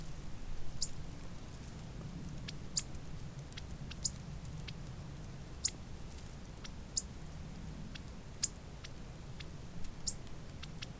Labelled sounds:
Savi's Warbler (Locustella luscinioides)
- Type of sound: begging call, call
- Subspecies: luscinioides
- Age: adult, juvenile
- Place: Szabadszállás, Kunszentmiklós District, Bács-Kiskun, Hungary
- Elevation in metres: 90
- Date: 2015-08-01 17:13
- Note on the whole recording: No modification. The sharper "pik" calls are most probably from a recently fledged juvenile. A well-flying adult was also attending the juvenile and made alarm calls, slurred into rattles occasionally. In the last third of the recording, very faint "sriii" calls can be heard, probably the juvenile (or another) while being fed. The birds were on the edge of the reedbelt of the saline lake Zab